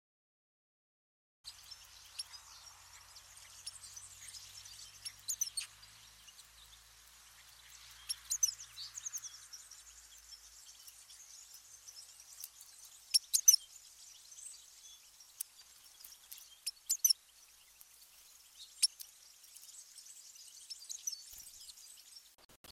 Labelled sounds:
Great Tit (Parus major)
- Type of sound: call